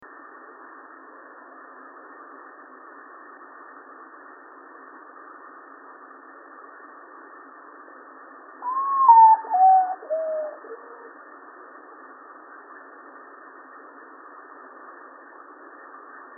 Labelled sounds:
Common Potoo (Nyctibius griseus)
- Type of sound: song
- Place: Finca San Jorge, Morelia/Caquetá, Colombia
- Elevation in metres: 240
- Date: 2020-04-12 20:30